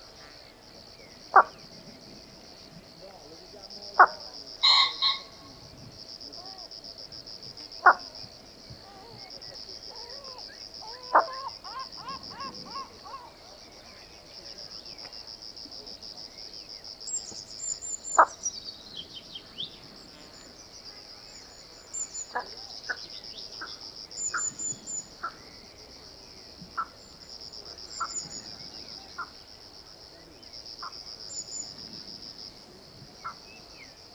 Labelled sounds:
Squacco Heron (Ardeola ralloides)